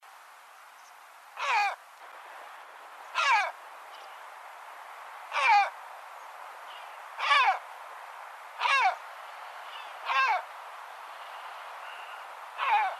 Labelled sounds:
Great Black-backed Gull (Larus marinus)
- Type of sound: flight call
- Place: Réthoville, Manche, Normandie, France
- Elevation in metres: 0
- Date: 2018-11-05 16:30